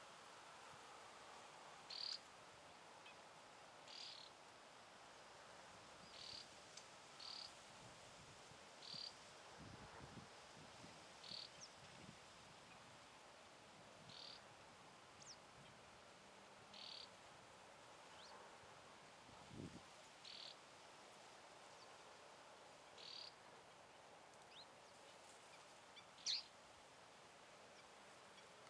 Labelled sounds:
Delicate Prinia (Prinia lepida)
- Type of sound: call